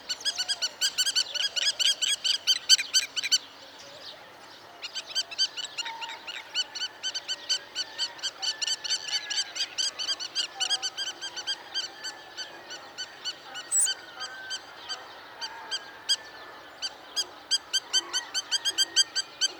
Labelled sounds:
Spur-winged Lapwing (Vanellus spinosus)
- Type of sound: alarm call
- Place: Sandafa Al Far, Egypt
- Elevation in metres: 40
- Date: 2012-04-26 05:37
- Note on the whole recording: background: anthropogenic noise, dom. donkey, chicken